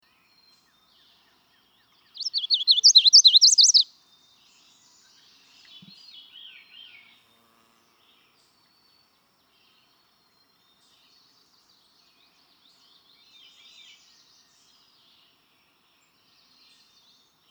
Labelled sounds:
Chestnut-sided Warbler (Setophaga pensylvanica)
- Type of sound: song
- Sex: male
- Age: adult
- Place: Lancy Brook Wetlands Brookline / Mason, Hillsborough County, New Hampshire, United States
- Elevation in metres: 110
- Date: 2020-06-03 09:30